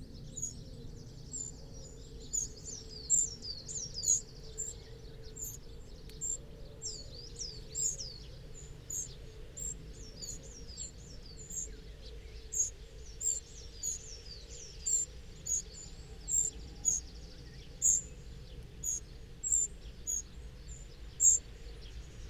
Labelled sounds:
Eurasian Wren (Troglodytes troglodytes)
- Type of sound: call